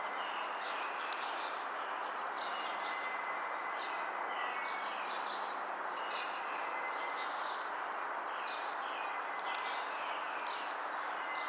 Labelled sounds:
Calliope Hummingbird (Selasphorus calliope)
- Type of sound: call